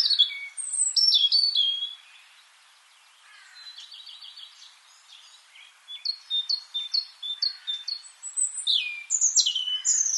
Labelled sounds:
European Robin (Erithacus rubecula)
- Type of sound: song